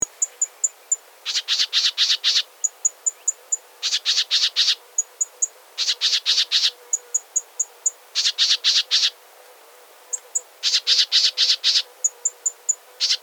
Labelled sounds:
Black-tailed Gnatcatcher (Polioptila melanura)
- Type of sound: call, song
- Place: near Arizona City, Pinal Co., Arizona, United States
- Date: 2008-02-22 10:10
- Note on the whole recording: though technically calls, these appeared to function as a song in this bird